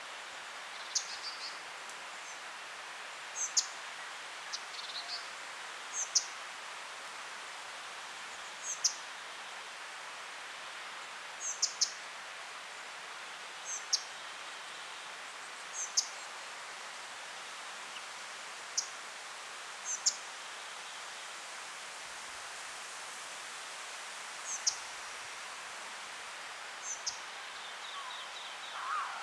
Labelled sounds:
Spotted Flycatcher (Muscicapa striata)
- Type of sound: song